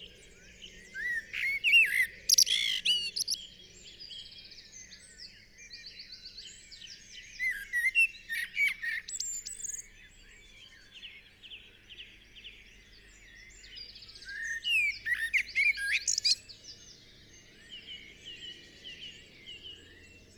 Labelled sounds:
Common Blackbird (Turdus merula)
- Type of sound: song